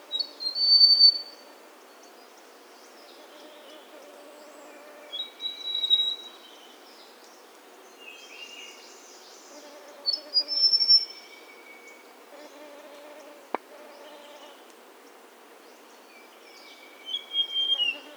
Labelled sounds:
Mountain Tailorbird (Phyllergates cucullatus)
- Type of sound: song